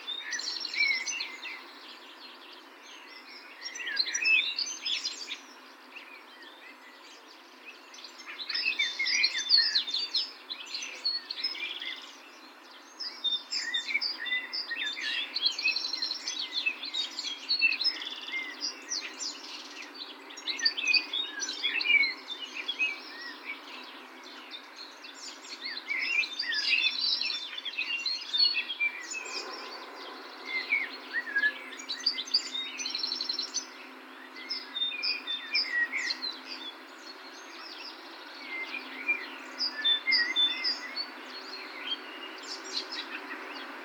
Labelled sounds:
European Goldfinch (Carduelis carduelis)